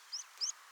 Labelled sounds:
Water Pipit (Anthus spinoletta)
- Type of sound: flight call, migrating bird
- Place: Lège-Cap-Ferret, Gironde, Nouvelle-Aquitaine, France
- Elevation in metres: 10
- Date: 2019-10-27 08:00